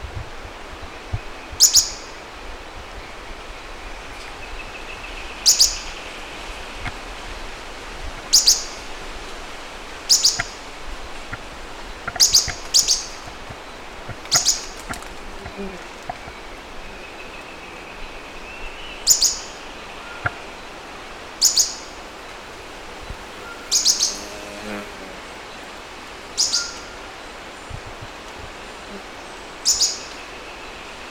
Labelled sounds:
Spot-backed Antbird (Hylophylax naevius)
- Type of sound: call
- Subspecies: naevius
- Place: Caracaraí, Roraima, Brazil
- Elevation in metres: 100
- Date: 2016-01-19 07:00